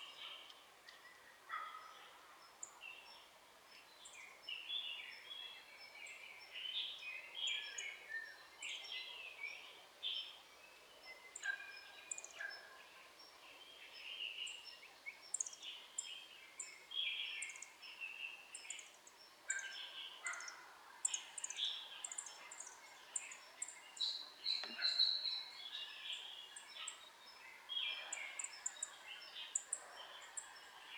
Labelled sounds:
Yellow-throated Bunting (Emberiza elegans)